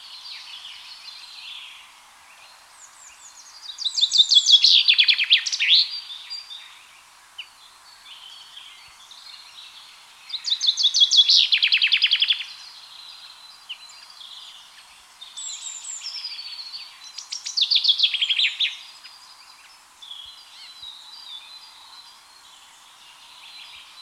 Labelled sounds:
Common Chaffinch (Fringilla coelebs)
- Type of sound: song